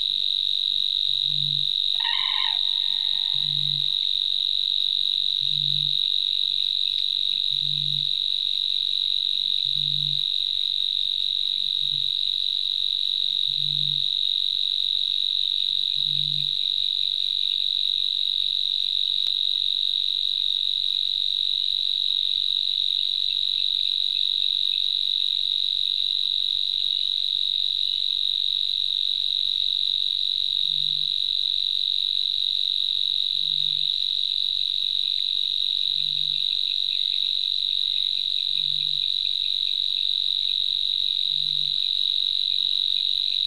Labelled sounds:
Savi's Warbler (Locustella luscinioides)
- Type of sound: song